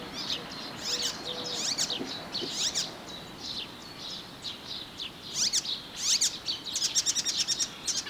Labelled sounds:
Icterine Warbler (Hippolais icterina)
- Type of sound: song
- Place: Gedser, Danmarksgade, Denmark
- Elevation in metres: 8
- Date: 2017-05-26 06:42
- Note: Volume increase applied